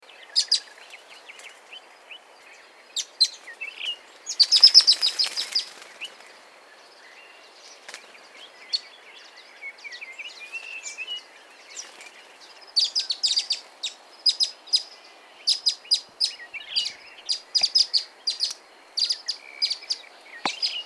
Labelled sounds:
Speckled Mousebird (Colius striatus)
- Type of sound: call
- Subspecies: berlepschi
- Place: Malawi - Luwawa Forest Lodge area, Mzimba, Northern Region, Malawi
- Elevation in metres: 1600
- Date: 2015-11-29 07:53
- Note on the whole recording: Several birds. Same group as on XC311664